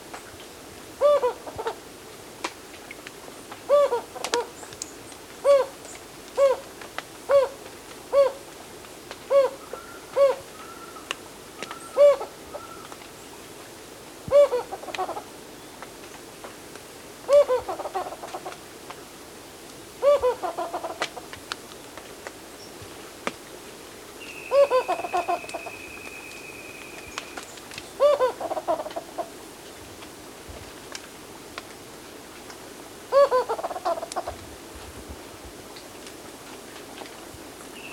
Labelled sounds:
Jocotoco Antpitta (Grallaria ridgelyi)